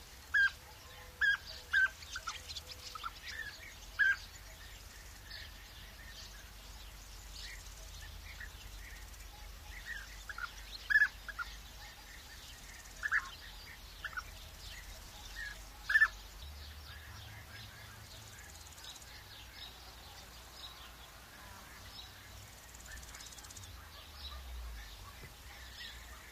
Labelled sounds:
European Bee-eater (Merops apiaster)